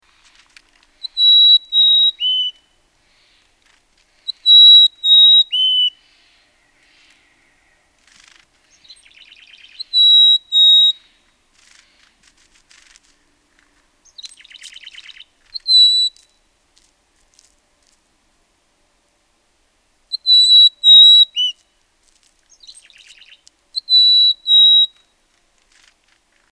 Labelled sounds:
Mountain Chickadee (Poecile gambeli)
- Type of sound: song
- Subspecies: gambeli
- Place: Williams, Coconino Co., Arizona, United States
- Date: 2009-06-10 14:00